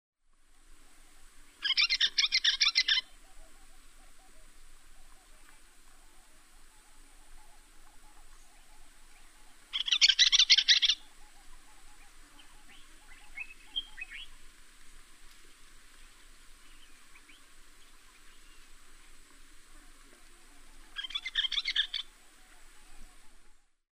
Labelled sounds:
Common Bulbul (Pycnonotus barbatus)
- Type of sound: call
- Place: Mole National Park, Ghana
- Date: 2022-03-18 17:30